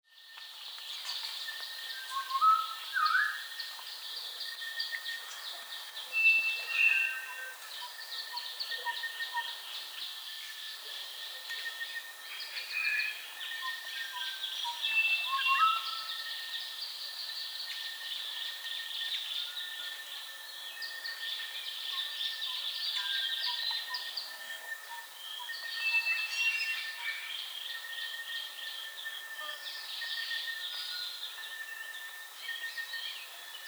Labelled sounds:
Western Oriole (Oriolus brachyrynchus)
- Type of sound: call, song
- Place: Kanyanchu, Kibale Forest, Uganda
- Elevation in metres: 1400
- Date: 2015-03-05 06:25